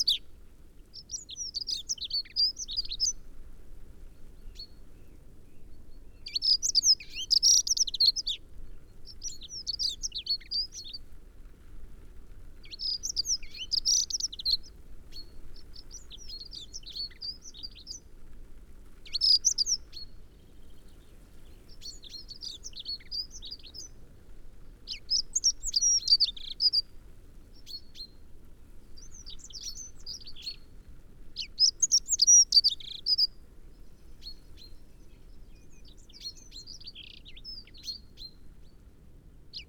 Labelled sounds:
Dunnock (Prunella modularis)
- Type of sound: song